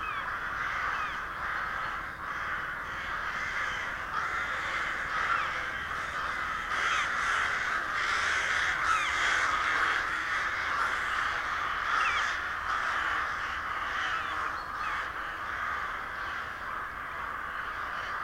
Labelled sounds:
Rook (Corvus frugilegus)